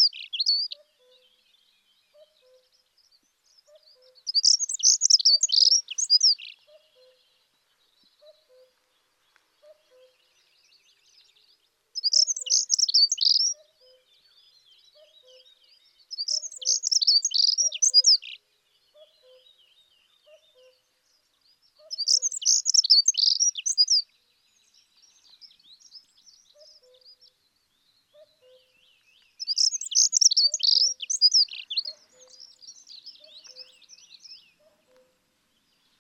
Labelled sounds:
Dunnock (Prunella modularis)
- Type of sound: song